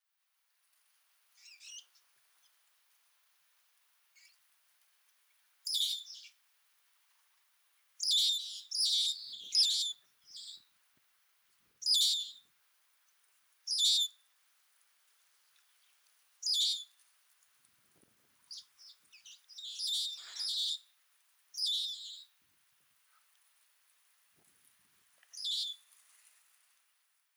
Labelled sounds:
Senegal Parrot (Poicephalus senegalus)
- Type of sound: call
- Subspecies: senegalus
- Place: Near Kodo, Dosso region, Niger
- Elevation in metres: 260
- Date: 2017-01-14 09:30